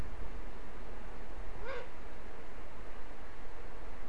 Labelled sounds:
Eurasian Eagle-Owl (Bubo bubo)
- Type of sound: call
- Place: Stolowe Mts. NP, Gmina Radków, Powiat kłodzki, Województwo dolnośląskie, Poland
- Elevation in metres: 800
- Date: 2020-04-02 19:00